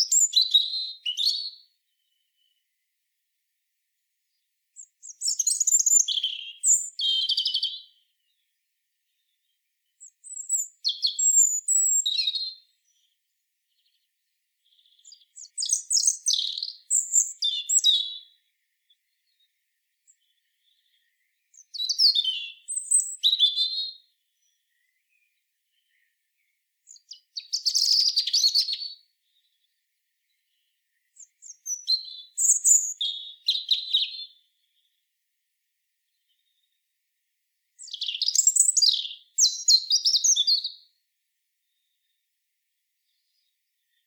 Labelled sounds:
European Robin (Erithacus rubecula)
- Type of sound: song